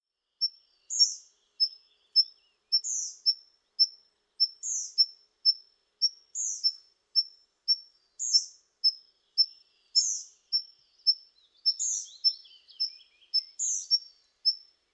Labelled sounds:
Tree Pipit (Anthus trivialis)
- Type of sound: alarm call, begging call, call
- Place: Norra Långsbo, Delsbo, Hälsingland, Sweden
- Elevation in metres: 50
- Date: 2021-07-07 12:57